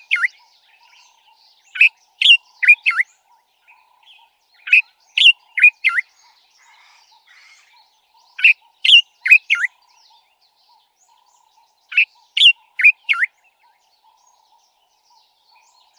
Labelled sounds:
African Red-eyed Bulbul (Pycnonotus nigricans)
- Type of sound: song